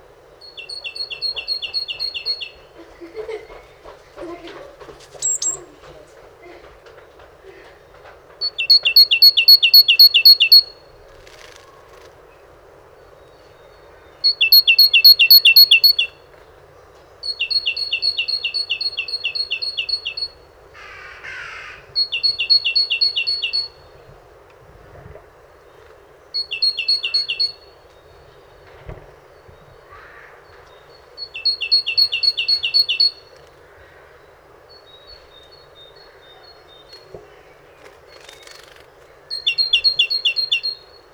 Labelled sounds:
Great Tit (Parus major)
- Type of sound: alarm call, song
- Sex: male
- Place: Leiden, Leiden, Zuid-Holland, Netherlands
- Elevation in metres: 0
- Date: 2020-05-21 13:06